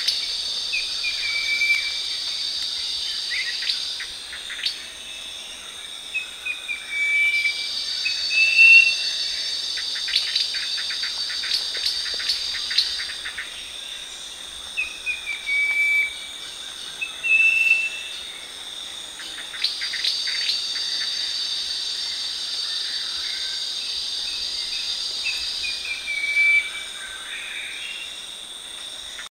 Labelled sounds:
Pale-breasted Illadopsis (Illadopsis rufipennis)